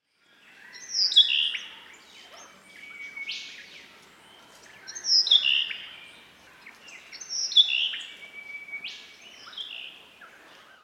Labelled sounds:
Brown Thornbill (Acanthiza pusilla)
- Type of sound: song
- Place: Barrington Tops, New South Wales, Australia
- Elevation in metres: 1400
- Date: 2014-11-03 09:00